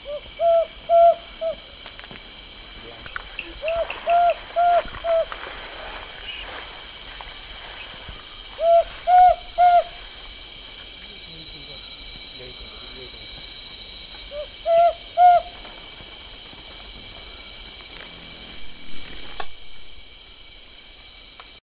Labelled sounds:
Bare-shanked Screech Owl (Megascops clarkii)
- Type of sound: call